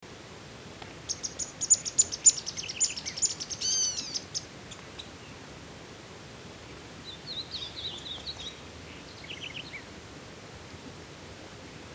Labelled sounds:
White-crested Tyrannulet (Serpophaga subcristata)
- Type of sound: song
- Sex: female, male
- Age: adult
- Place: 5km south of Palmeiras, BA, Brazil
- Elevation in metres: 800
- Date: 2020-08-31 07:00